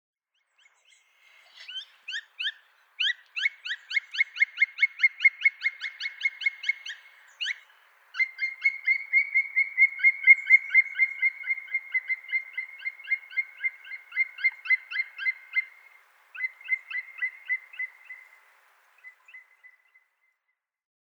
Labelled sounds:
Black Woodpecker (Dryocopus martius)
- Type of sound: flight call
- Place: Løten, Hedmark, Norway
- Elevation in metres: 220
- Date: 2014-03-15 15:00